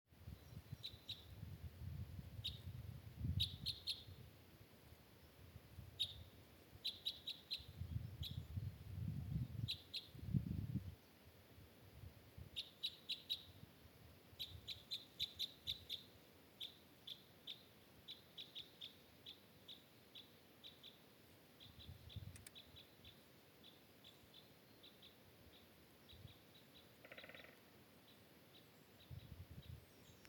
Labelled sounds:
Red Crossbill (Loxia curvirostra)
- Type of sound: call, flight call
- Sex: male
- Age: adult
- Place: Casali del Manco, Province of Cosenza, Calabria, Italy
- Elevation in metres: 1600
- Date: 2023-01-04 11:12